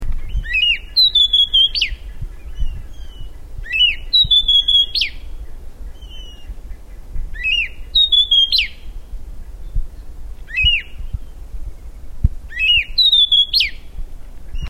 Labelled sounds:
White-browed Scrub Robin (Cercotrichas leucophrys)
- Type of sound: call
- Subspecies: ovamboensis
- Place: Erongo, Namibia
- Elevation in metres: 1200
- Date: 2009-11-15 6:42